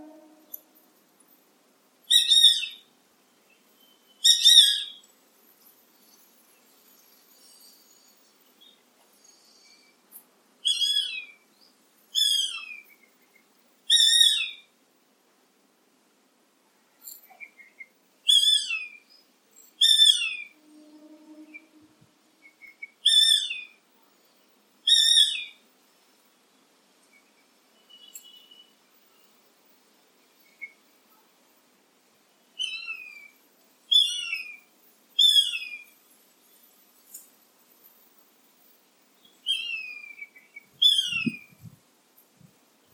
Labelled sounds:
Shikra (Accipiter badius)